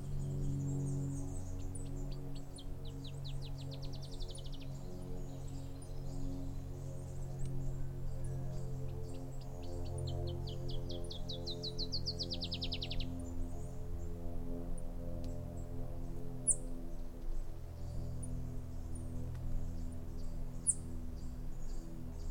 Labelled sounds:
Grey-browed Brushfinch (Arremon assimilis)
- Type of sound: call